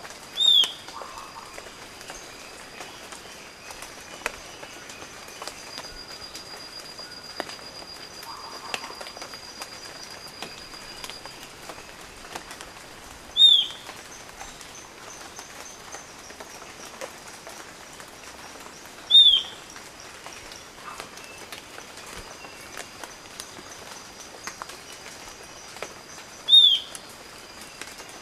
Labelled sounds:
Ochre-breasted Antpitta (Grallaricula flavirostris)
- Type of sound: song